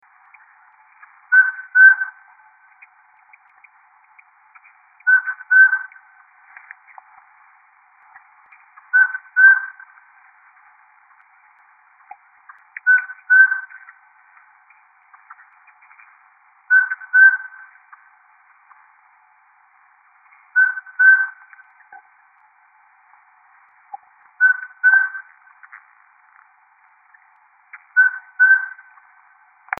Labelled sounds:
Mountain Scops Owl (Otus spilocephalus)
- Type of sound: song
- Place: Sanming Shi, Fujian Sheng, China
- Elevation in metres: 1000
- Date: 2021-04-03 21:12